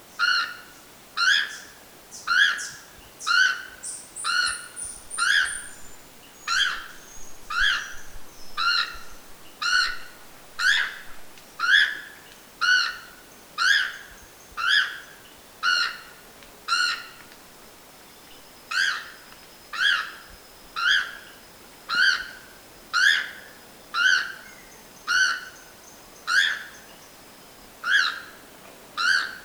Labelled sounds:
Choco Toucan (Ramphastos brevis)
- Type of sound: song